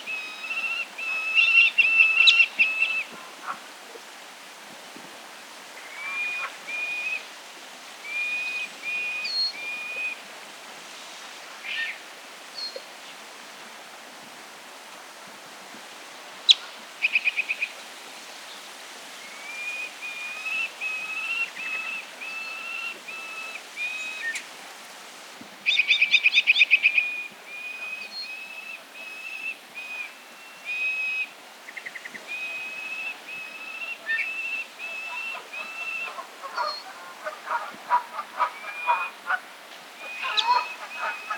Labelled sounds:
Prairie Falcon (Falco mexicanus)
- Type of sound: call